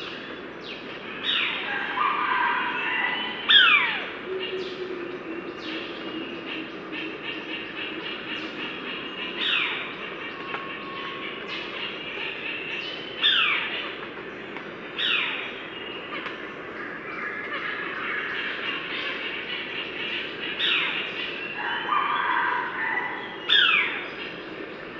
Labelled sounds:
Bar-bellied Pitta (Hydrornis elliotii)
- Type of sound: call